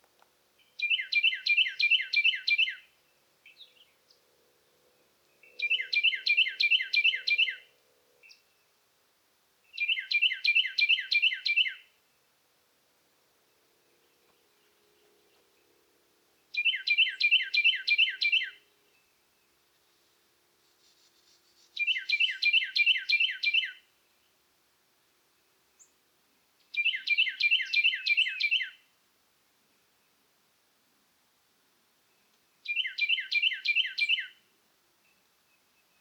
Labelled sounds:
Carolina Wren (Thryothorus ludovicianus)
- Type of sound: song
- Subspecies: miamensis
- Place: Lake Wales Ridge State Forest (Arbuckle Tract), Frostproof, Polk County, Florida, United States
- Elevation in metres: 20
- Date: 2016-12-27 10:00
- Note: Natural vocalizations Recorded using Nokia Lumia 635 with Audio Recorder HiFi app; edited with Audacity: volume amplification, high-pass filter, and noise reduction. Track compiled of two separate recordings of the same bird. Partly cloudy skies, 21°C, scrub and saw palmetto habitat